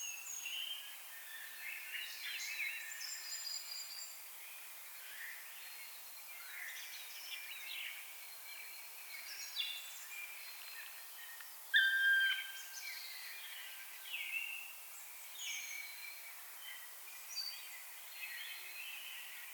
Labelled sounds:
Black Woodpecker (Dryocopus martius)